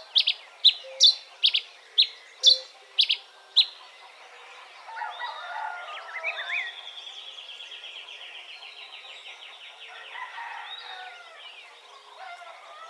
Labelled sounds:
Grey Pileated Finch (Coryphospingus pileatus)
- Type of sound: song